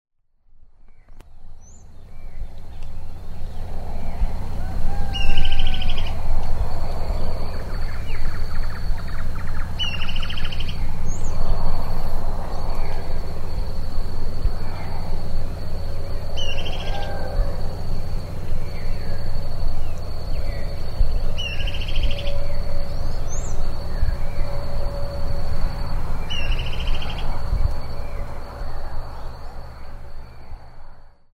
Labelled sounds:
Bran-colored Flycatcher (Myiophobus fasciatus)
- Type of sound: song
- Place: Chapada dos Guimarães, Mato Grosso state, Brazil
- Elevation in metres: 700
- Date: 2011-06-08 07:20